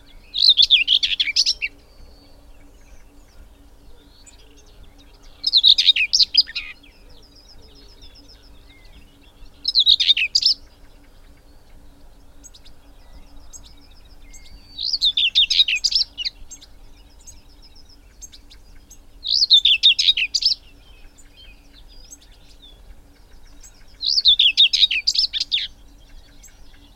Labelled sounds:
Common Whitethroat (Curruca communis)